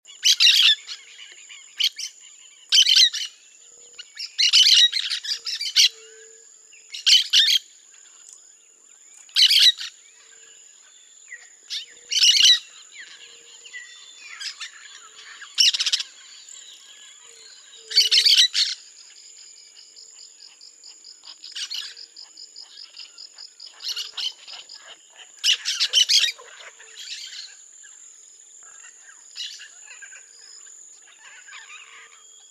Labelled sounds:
Yellow-chevroned Parakeet (Brotogeris chiriri)
- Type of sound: call
- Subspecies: chiriri
- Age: adult
- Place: Barba Azul Nature Reserve, Beni, Bolivia
- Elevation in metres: 150
- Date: 2021-11-16 07:39
- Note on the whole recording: dispersed perched birds, then two in flight with the harder chatter overhead after 1:11